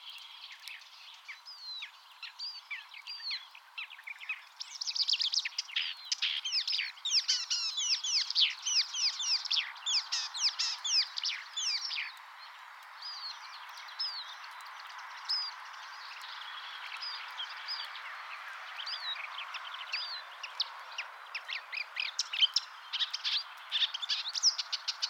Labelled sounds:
Marsh Warbler (Acrocephalus palustris)
- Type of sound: song